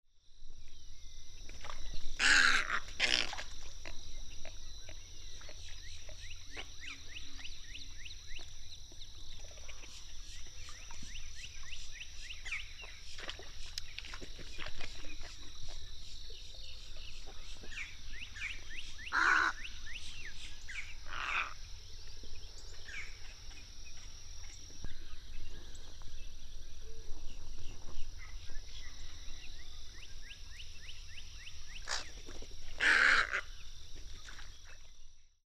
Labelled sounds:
Snowy Egret (Egretta thula)
- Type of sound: call
- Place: Ochopee, Collier County, Florida, United States
- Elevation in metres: 0
- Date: 2022-02-25 06:49
- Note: interaction between two birds